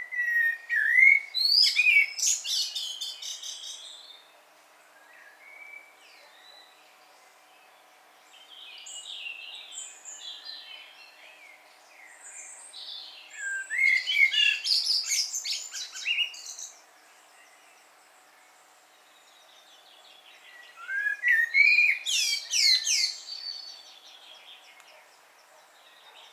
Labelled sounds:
Common Blackbird (Turdus merula)
- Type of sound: song